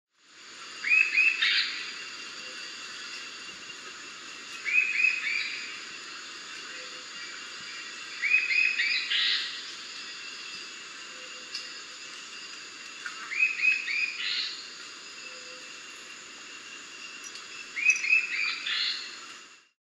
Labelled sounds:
Guianan Warbling Antbird (Hypocnemis cantator)
- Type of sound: call
- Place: Brownsberg, Brokopondo, Suriname
- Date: 2014-03-18 09:30